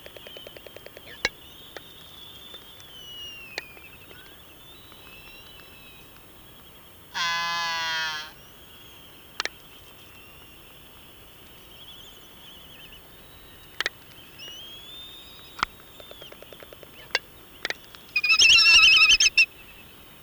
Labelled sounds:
Laysan Albatross (Phoebastria immutabilis)
- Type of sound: call